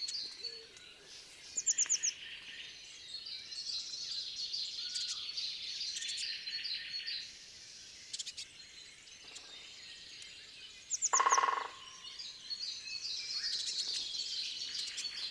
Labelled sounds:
Great Spotted Woodpecker (Dendrocopos major)
- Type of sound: drumming